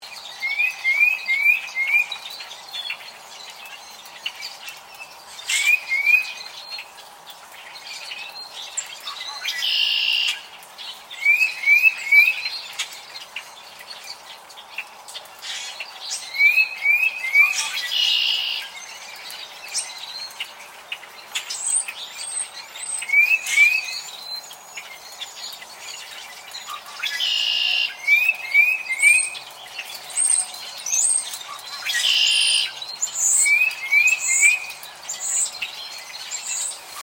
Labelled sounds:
Tufted Titmouse (Baeolophus bicolor)
- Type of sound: song
- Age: adult
- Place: DeWitt (near East Syracuse), Onondaga County, New York, United States
- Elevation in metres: 130
- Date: 2024-03-25 12:00
- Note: About 5m away in suburban yard